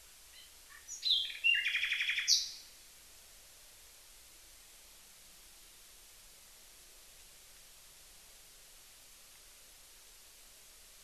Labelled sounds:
Common Nightingale (Luscinia megarhynchos)
- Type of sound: song